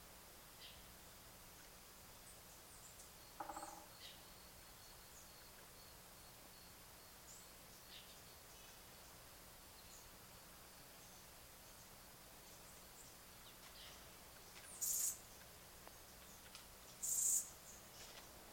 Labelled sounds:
Flame-rumped Tanager (Ramphocelus flammigerus)
- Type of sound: song